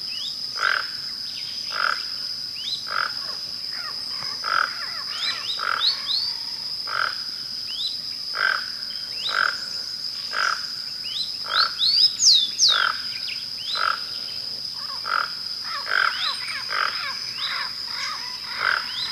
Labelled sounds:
Toco Toucan (Ramphastos toco)
- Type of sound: song